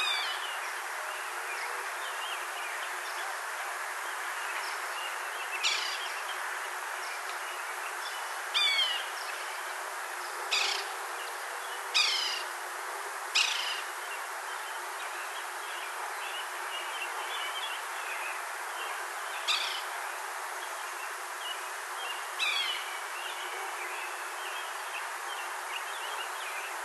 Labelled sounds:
Yellow-bellied Sapsucker (Sphyrapicus varius)
- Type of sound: call